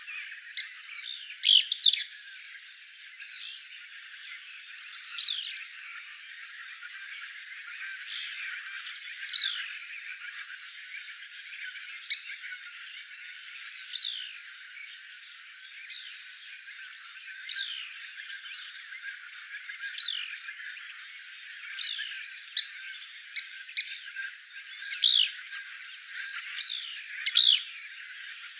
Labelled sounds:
Couch's Kingbird (Tyrannus couchii)
- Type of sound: song